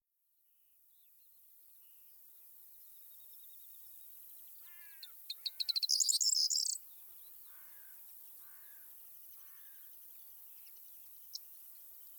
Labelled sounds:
Corn Bunting (Emberiza calandra)
- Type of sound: song
- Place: Scratchy Bottom (near West Lulworth), Dorset, England, United Kingdom
- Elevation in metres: 70
- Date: 2022-07-08 08:00
- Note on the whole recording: Passively recorded in an area of sympathetically farmed grassland with a healthy Corn Bunting population